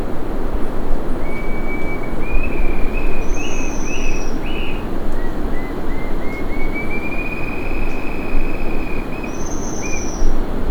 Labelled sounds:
Coppery-chested Jacamar (Galbula pastazae)
- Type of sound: song
- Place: Putumayo, Mocoa, Vereda San Matín, Finca La Pradera, Colombia
- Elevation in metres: 1500
- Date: 2015-06-07 09:00
- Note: Perhaps the vocal and visual distribution record for northernmost of Colombia known, is a uncommon species to this elevation, where it inhabits secondary forests and on sandy slopes near roads